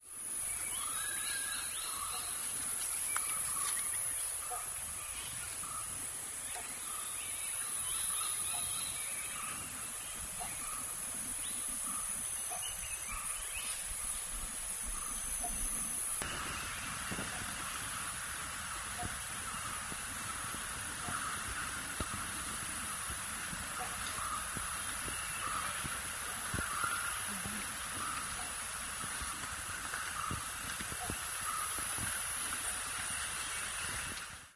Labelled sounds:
Great Hornbill (Buceros bicornis)
- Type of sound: call
- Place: Poringal kuttu; Pariyaram, Thrissur, Kerala, India
- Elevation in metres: 100
- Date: 2016-02-07 10:00
- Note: from the forest